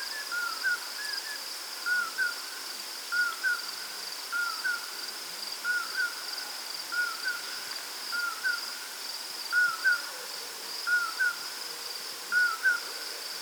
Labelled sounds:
Common Poorwill (Phalaenoptilus nuttallii)
- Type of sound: song